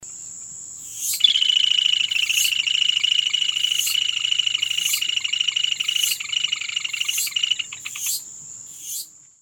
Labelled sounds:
Russet-crowned Crake (Rufirallus viridis)
- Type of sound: Song
- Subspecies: viridis
- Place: Brazil Sao Francisco do Conde, Bahia, Brazil
- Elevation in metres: 10
- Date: 2001-11-25 07:29